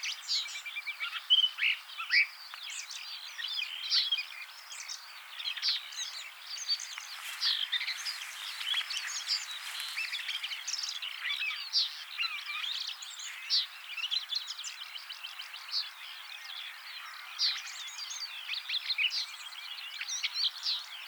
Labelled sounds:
Song Thrush (Turdus philomelos)